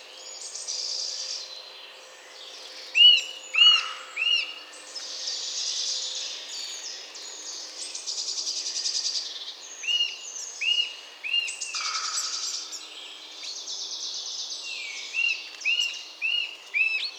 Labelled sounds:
Common Chaffinch (Fringilla coelebs)